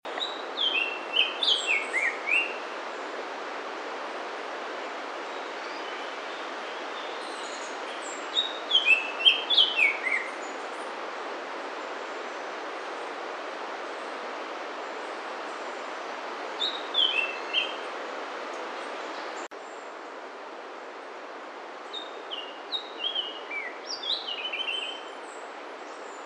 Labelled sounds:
Black-thighed Grosbeak (Pheucticus tibialis)
- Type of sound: song
- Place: Los Naranjos, Boquete, Provincia de Chiriquí, Panama
- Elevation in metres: 1700
- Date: 2019-06-30 08:30
- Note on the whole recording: Bird just below canopy in montane forest